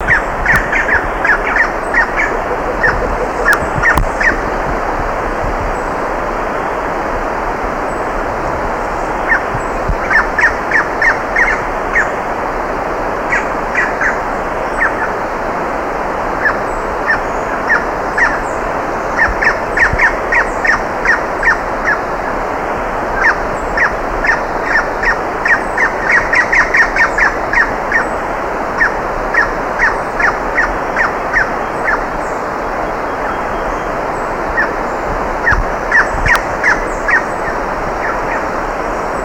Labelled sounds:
Subtropical Cacique (Cacicus uropygialis)
- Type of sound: call?
- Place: Parque Nacional Podocarpus, sector Rio Bombuscaro, Zamora-Chinchipe, Ecuador
- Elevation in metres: 1000
- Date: 1996-11-13